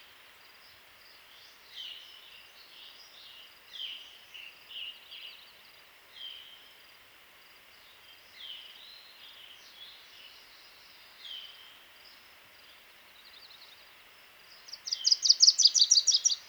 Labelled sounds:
Wilson's Warbler (Cardellina pusilla)
- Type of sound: song